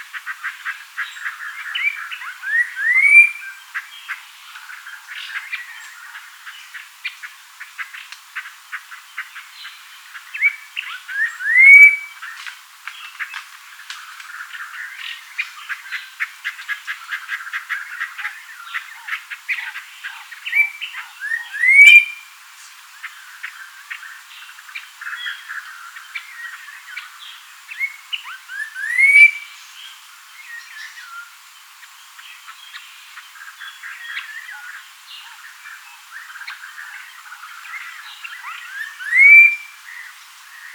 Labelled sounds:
Tanzanian Illadopsis (Illadopsis distans)